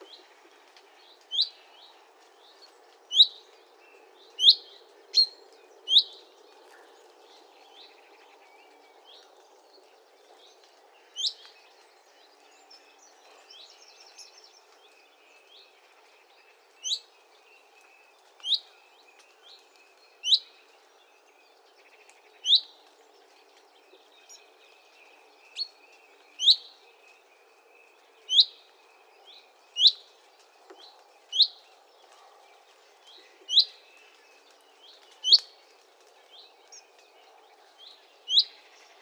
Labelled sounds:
Common Chaffinch (Fringilla coelebs)
- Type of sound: call
- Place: Parking - National Nature Reserve Beauguillot (near Sainte-Marie-du-Mont), Manche, Normandy, France
- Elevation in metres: 0
- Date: 2024-03-06 09:31